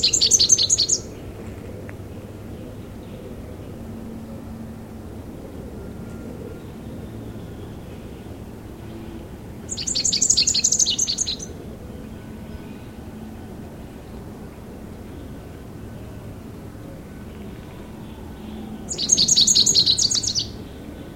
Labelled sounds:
Rufous-crowned Sparrow (Aimophila ruficeps)
- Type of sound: song